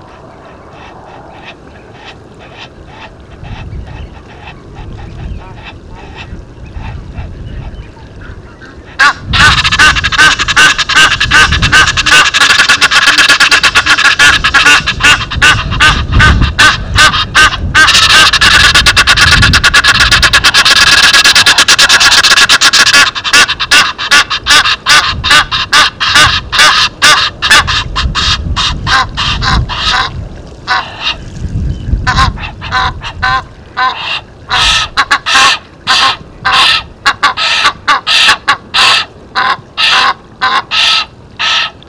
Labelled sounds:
Egyptian Goose (Alopochen aegyptiaca)
- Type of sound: call